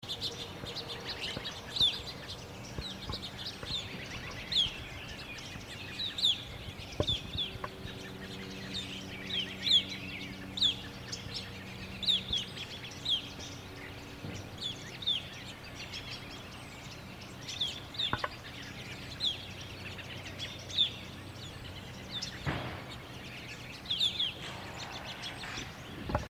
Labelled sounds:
Evening Grosbeak (Hesperiphona vespertina)
- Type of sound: call
- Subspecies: brooksi
- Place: Davis, Yolo County, CA, United States
- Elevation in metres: 10
- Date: 2016-02-03 09:00
- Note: flock of ~5 birds wintering in Davis, CA. Type?